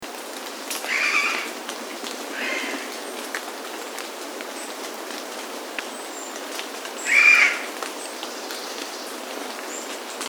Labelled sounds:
Lidth's Jay (Garrulus lidthi)
- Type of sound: call
- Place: Yuwandake area, Amami Island, Japan
- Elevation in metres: 550
- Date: 2013-06-16 08:21